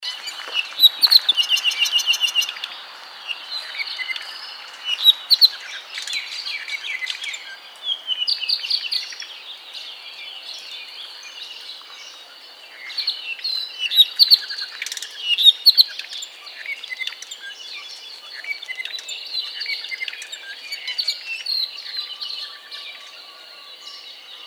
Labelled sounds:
Apapane (Himatione sanguinea)
- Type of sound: song
- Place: Kilauea Lodge, Volcano NP, Hawai'i (Big Island), HA, United States
- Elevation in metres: 1100
- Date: 2014-04-11 06:00
- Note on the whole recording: Natural song from a bird perched at apex of O'hia in disturbed montane wet forest around Volcano village. As it performed those quieter notes, it agitatedly flitted its wings as well as preened